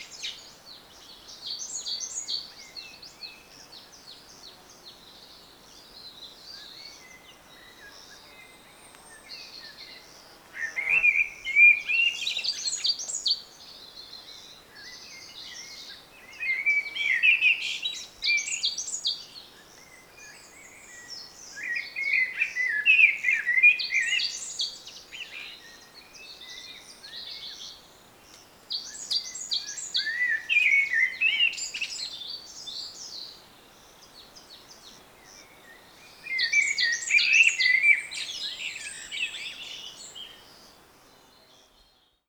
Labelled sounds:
Common Blackbird (Turdus merula)
- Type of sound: song